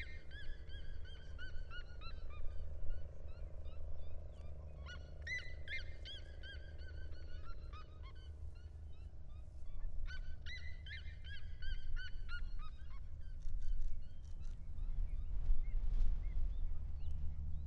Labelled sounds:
Red-legged Seriema (Cariama cristata)
- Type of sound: call